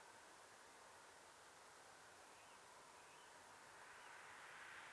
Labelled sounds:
Water Rail (Rallus aquaticus)
- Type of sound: nocturnal flight call
- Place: Gotland, Gotlands län, Sweden
- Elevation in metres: 40
- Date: 2023-04-13 00:00